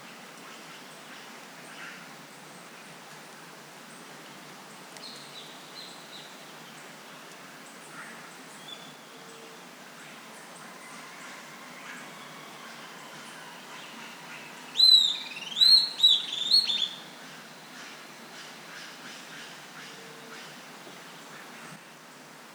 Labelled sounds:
Southern Antpipit (Corythopis delalandi)
- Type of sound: song